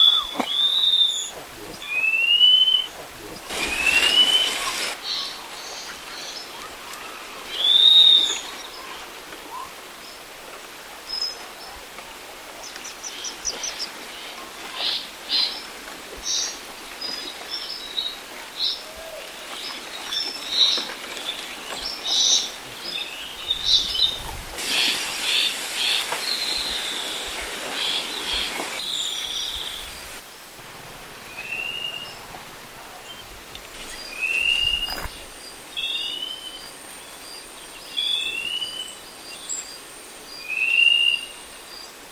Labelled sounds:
Black-bibbed Monarch (Symposiachrus mundus)
- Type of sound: song